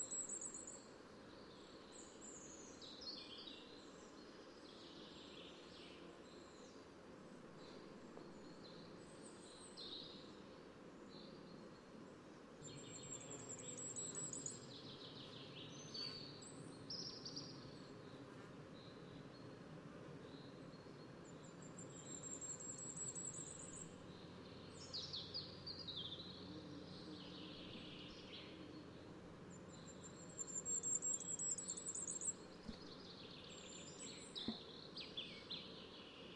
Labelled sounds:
Common Firecrest (Regulus ignicapilla)
- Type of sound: song